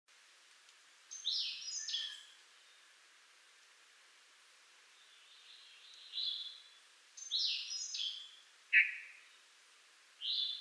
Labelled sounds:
Orange-billed Nightingale-Thrush (Catharus aurantiirostris)
- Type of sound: song
- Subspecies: melpomene
- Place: Canada Honda, near El Triunfo, Chiapas, Mexico
- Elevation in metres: 1300
- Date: 2015-03-27 10:26
- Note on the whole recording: interval shortened at 2:02 and 3:31